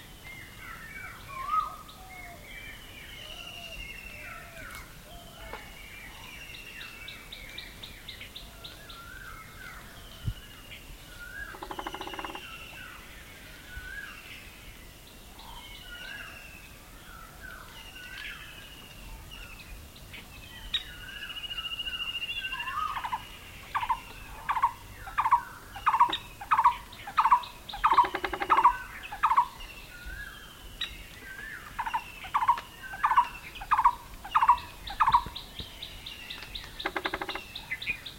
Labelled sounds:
Fulvous-breasted Woodpecker (Dendrocopos macei)
- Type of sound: call